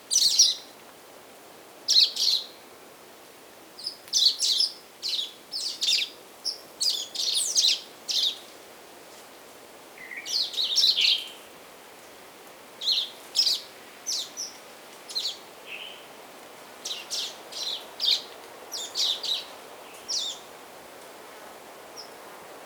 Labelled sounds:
Mauritius Grey White-eye (Zosterops mauritianus)
- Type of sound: call
- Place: Plaines Wilhems, Mauritius
- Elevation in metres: 700
- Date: 2014-11-12 15:30
- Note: Pishing used Zoom H2n (LoCut, 24/96) Audacity (Highpass filter set at 500Hz/6dB ; amplification with peak at -6dB)